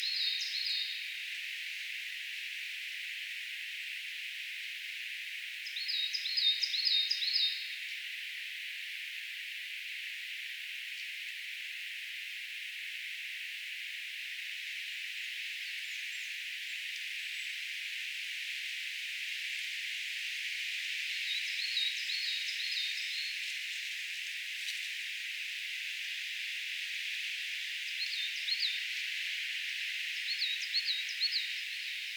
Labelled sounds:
Coal Tit (Periparus ater)
- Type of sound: call
- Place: Baikal Ringing Station, Tankhoy, Irkutsk, Russian Federation
- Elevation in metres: 440
- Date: 2018-05-21 10:41
- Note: Volume increase and aggressive high pass using Audacity